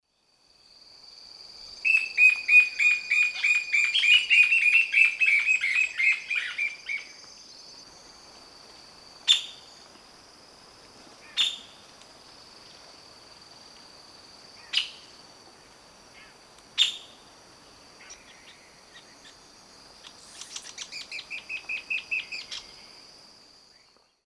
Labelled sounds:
Pacific Hornero (Furnarius cinnamomeus)
- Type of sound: call, duet
- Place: Loja: 4 km S of El Empalme, Ecuador
- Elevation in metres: 600